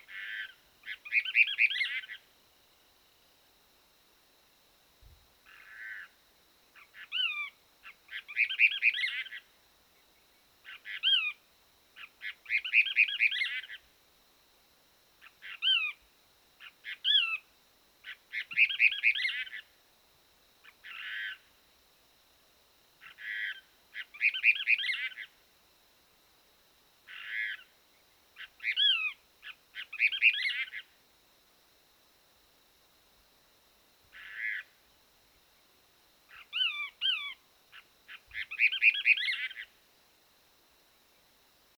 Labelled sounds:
Cassin's Kingbird (Tyrannus vociferans)